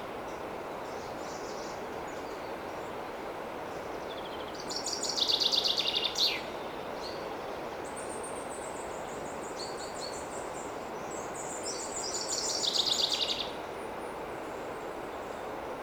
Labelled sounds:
Common Chaffinch (Fringilla coelebs)
- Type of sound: song